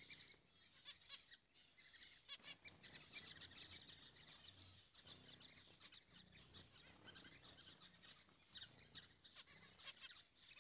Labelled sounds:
Painted Finch (Emblema pictum)